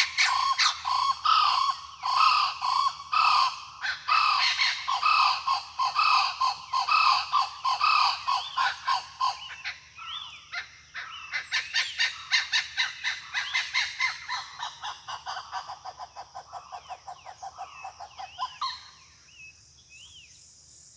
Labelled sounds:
Blue-winged Kookaburra (Dacelo leachii)